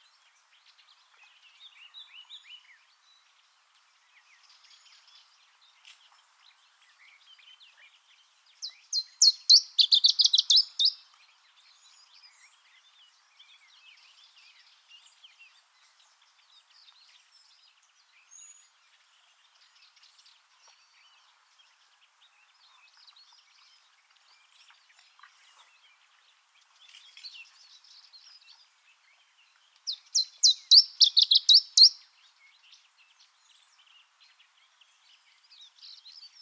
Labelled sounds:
Iberian Chiffchaff (Phylloscopus ibericus)
- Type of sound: song